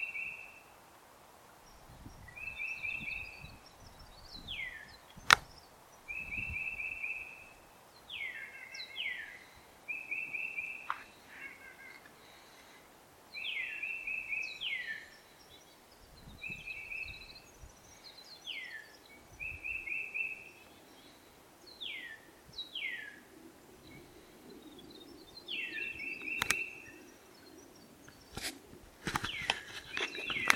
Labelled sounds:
Tufted Titmouse (Baeolophus bicolor)
- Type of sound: song